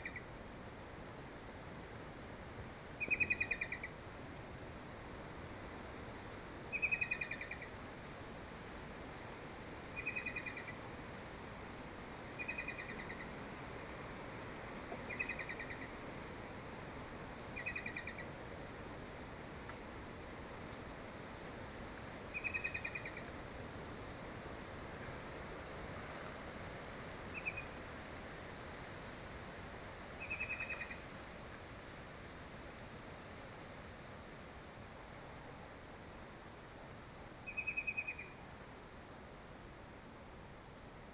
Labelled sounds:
Speckle-breasted Antpitta (Cryptopezus nattereri)
- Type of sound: call